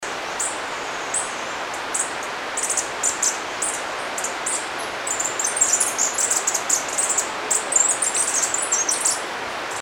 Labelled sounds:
Black-eared Warbler (Basileuterus melanotis)
- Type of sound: song
- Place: Cerro Colorado, Comarca Ngobe-Bugle (formerly Chiriqui province), Panama
- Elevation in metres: 1600
- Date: 2013-08-09 09:00
- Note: Birds in a mixed species flock. River noise in background